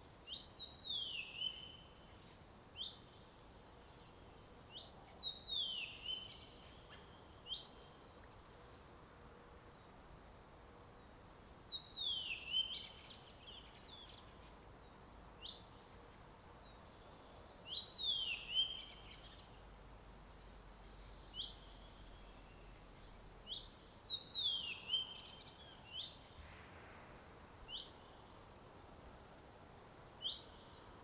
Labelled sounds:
Redwing (Turdus iliacus)
- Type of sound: song